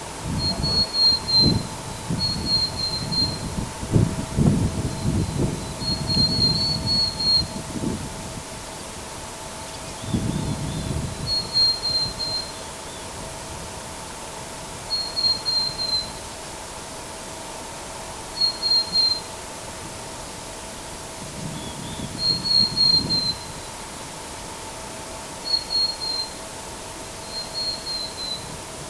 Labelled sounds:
Mountain Chickadee (Poecile gambeli)
- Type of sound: call
- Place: Table Mountain, Angeles National Forest, Los Angeles County, California, United States
- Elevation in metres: 2300
- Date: 2018-04-27 15:19
- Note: There were multiple mountain chickadees making this sound at this location. I saw some of them but not necessarily the ones on this recording. Somewhat uncommon vocalization. Recorded at the Mountain High North ski area on Table Mountain in a semi-open region with Jeffrey pine and white fir. Recorded in windy conditions. Equipment: Sony PCM-M10 and a Sennheiser MKE-400. Edits: trimmed and normalized to -3 dB. Nearby machinery noise is also audible (from the ski lodge)